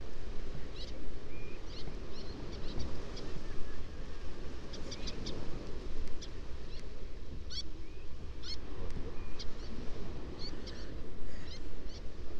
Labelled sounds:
Little Tern (Sternula albifrons)
- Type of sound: flight call
- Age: adult, juvenile
- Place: Portrane Beach, County Dublin, Ireland
- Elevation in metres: 0
- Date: 2022-07-21 20:30
- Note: Adults and young at colony